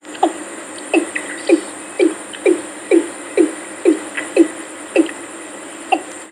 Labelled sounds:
Watercock (Gallicrex cinerea)
- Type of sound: call, song
- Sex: male
- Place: Dombivli, Thane, Maharashtra, India
- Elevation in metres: 0
- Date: 2016-06-12 10:30